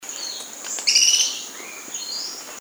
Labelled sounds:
Drab-breasted Bamboo Tyrant (Hemitriccus diops)
- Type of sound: song
- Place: Boraceia Biological Station, SP state, Brazil
- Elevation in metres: 950
- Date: 1994-10-16